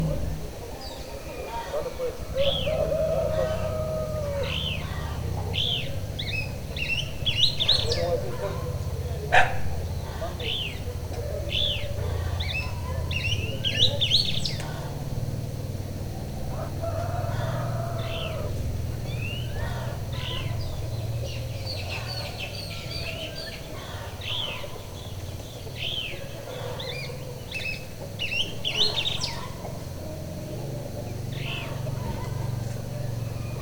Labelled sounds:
Couch's Kingbird (Tyrannus couchii)
- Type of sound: dawn song, song
- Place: Reserva de la Biosfera de Los Tuxtlas, Veracruz, Mexico
- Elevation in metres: 1200
- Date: 2021-01-07 07:00